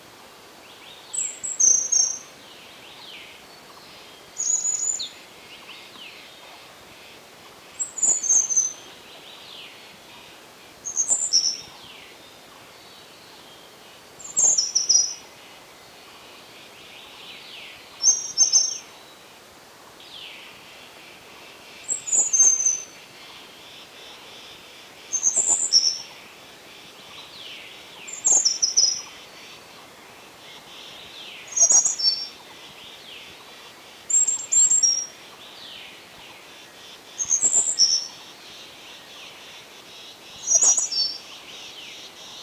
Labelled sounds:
Snowy-browed Flycatcher (Ficedula hyperythra)
- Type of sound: song
- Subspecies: innexa
- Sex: male
- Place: Taiwan, Nantou County, Taiwan Province
- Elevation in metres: 1200
- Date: 1984-07-13 07:50
- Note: One male in understorey of conifer forest above the village